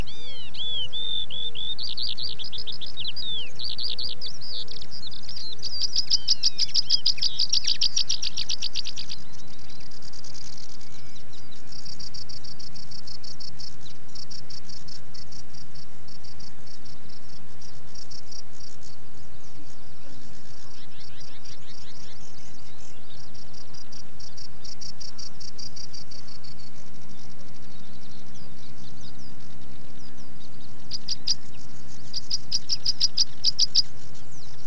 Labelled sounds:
Meadow Pipit (Anthus pratensis)
- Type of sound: call, song
- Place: Tacumshane, Wexford, County Wexford, Ireland
- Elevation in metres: 0
- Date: 2022-05-06 07:30